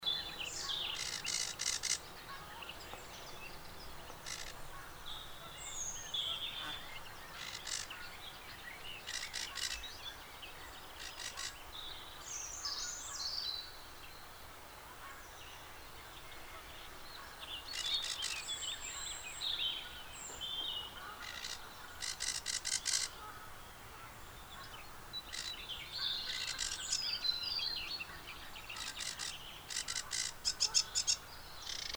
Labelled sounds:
Sedge Warbler (Acrocephalus schoenobaenus)
- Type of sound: alarm call
- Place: Fishers Green, Lea Valley Park, United Kingdom
- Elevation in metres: 20
- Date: 2016-05-08 07:40